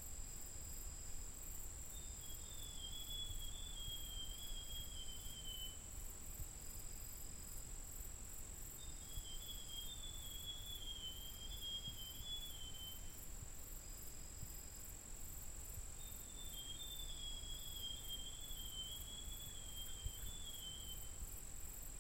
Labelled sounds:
Forest Scrub Robin (Cercotrichas leucosticta)
- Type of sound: song
- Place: Atewa Range, Ghana
- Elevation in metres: 800
- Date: 2006-08-20 12:45
- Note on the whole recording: Bird seen well (came in close in response to playback) Comment at 1:18 by Dave Hoddinott .WAV file available